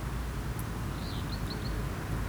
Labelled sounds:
Black Redstart (Phoenicurus ochruros)
- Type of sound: nocturnal flight call
- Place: Marly le Roi, France
- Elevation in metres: 96
- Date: 2024-03-18 20:42